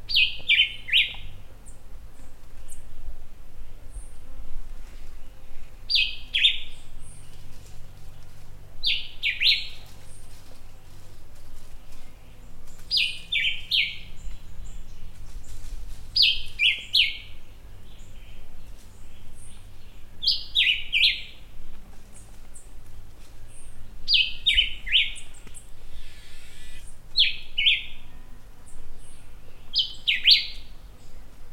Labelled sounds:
Black-whiskered Vireo (Vireo altiloquus)
- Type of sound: song